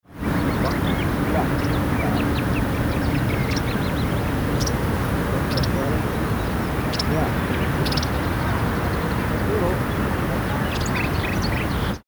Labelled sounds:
European Serin (Serinus serinus)
- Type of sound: call, flight call
- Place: Den Haag, Den Haag, Zuid-Holland, Netherlands
- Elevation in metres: 30
- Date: 2018-05-05 09:02